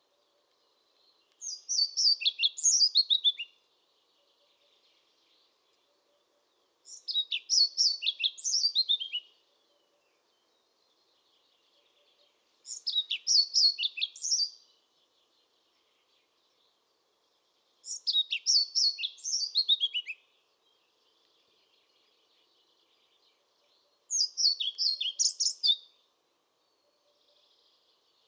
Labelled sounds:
European Pied Flycatcher (Ficedula hypoleuca)
- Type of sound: song
- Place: Fontainebleau, Seine-et-Marne, Île-de-France, France
- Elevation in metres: 130
- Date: 2020-05-18 06:00